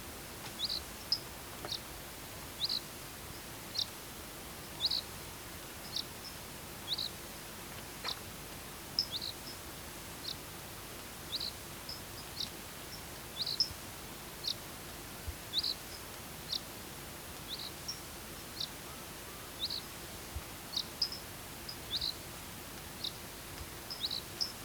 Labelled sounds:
Rufous-breasted Chat-Tyrant (Ochthoeca rufipectoralis)